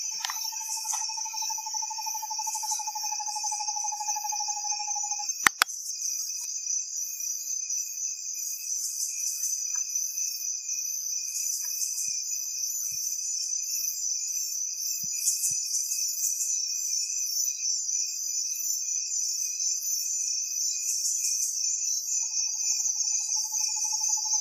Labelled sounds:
Black-capped Screech Owl (Megascops atricapilla)
- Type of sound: song
- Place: Caraguatatuba, Caraguatatuba, State of São Paulo, Brazil
- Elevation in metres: 600
- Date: 2014-02-07 21:00